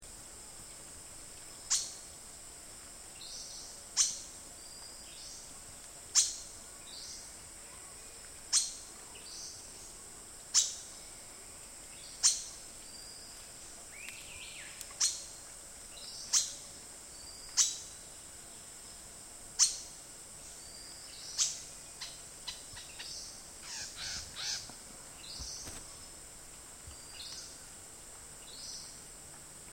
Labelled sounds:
Mindanao Blue Fantail (Rhipidura superciliaris)
- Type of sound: call
- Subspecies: superciliaris
- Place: Mindanao; Zamboanga, Pasonanca Watershed Reserve, Japa, Philippines
- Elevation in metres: 550
- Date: 2009-12-12